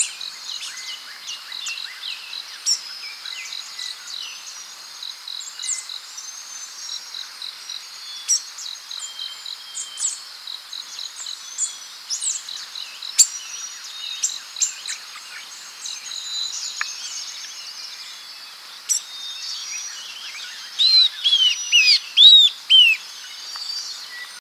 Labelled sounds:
Cinnamon Ibon (Hypocryptadius cinnamomeus)